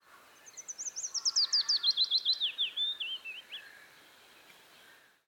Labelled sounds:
Willow Warbler (Phylloscopus trochilus)
- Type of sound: song
- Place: Gmina Urszulin (near Babsk), Włodawa County, Lublin Voivodeship, Poland
- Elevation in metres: 170
- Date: 2022-04-30 19:45
- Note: the shore of a small lake